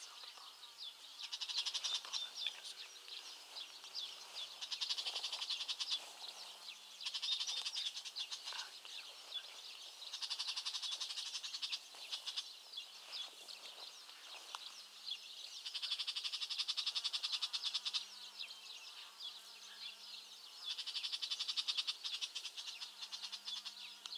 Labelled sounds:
Woodchat Shrike (Lanius senator)